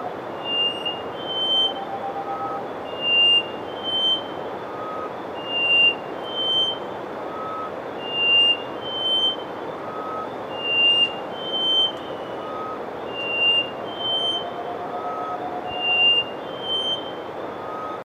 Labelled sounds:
Chestnut-breasted Wren (Cyphorhinus thoracicus)
- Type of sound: song